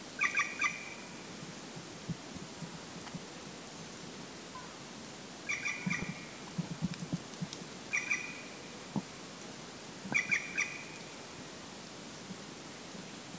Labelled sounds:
White-tailed Jay (Cyanocorax mystacalis)
- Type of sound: call